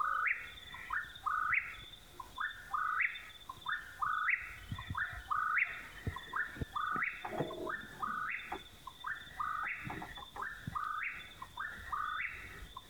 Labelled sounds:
Mexican Whip-poor-will (Antrostomus arizonae)
- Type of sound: song
- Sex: male
- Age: adult
- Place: Bonita Canyon, Chiricahua NM, Arizona, United States
- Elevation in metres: 1600
- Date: 1991-05-23 20:00
- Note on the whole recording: Crickets in the background